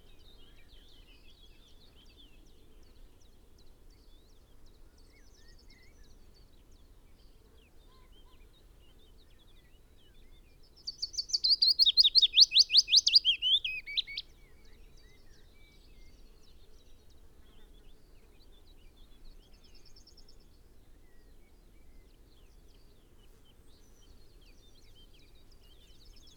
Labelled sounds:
Willow Warbler (Phylloscopus trochilus)